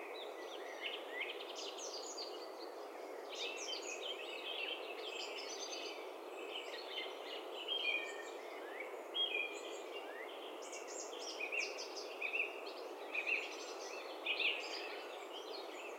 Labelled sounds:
Song Thrush (Turdus philomelos)
- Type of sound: song